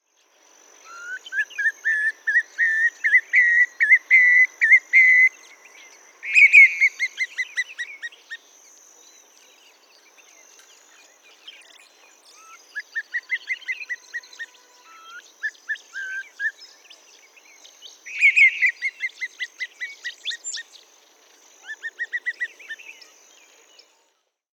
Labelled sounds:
Pallid Cuckoo (Cacomantis pallidus)
- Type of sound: call, song
- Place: Pitt Town Lagoon, New South Wales, Australia
- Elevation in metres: 0
- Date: 2017-10-11 09:00